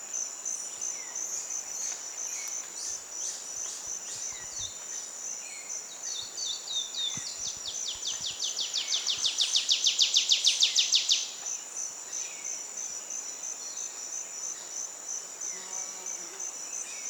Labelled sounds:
Buff-rumped Warbler (Myiothlypis fulvicauda)
- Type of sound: song